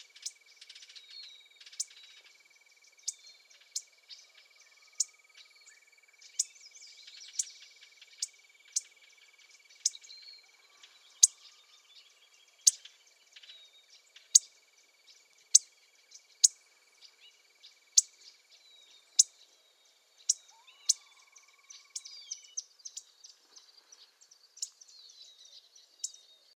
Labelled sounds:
Indigo Bunting (Passerina cyanea)
- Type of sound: call